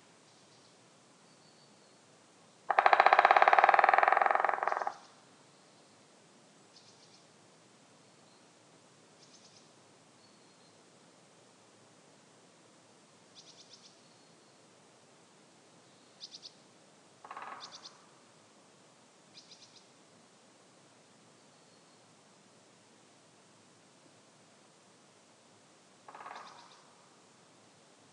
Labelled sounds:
White-backed Woodpecker (Dendrocopos leucotos)
- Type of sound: drumming